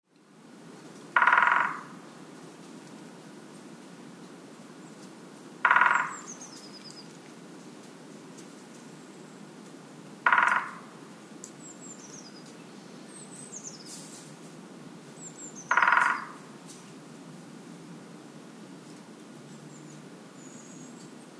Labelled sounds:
Great Spotted Woodpecker (Dendrocopos major)
- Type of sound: drumming
- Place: Netherlands Zorgvliet, Den Haag, ZH, Netherlands
- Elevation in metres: 4
- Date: 2012-02-05 09:45